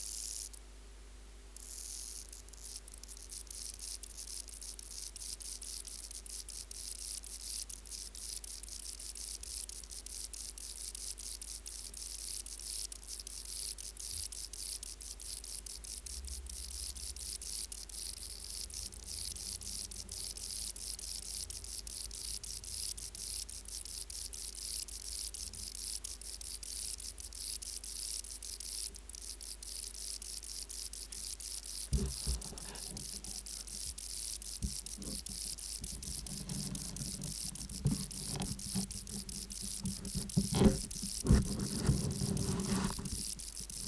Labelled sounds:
Chorthippus karelini
- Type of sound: courtship song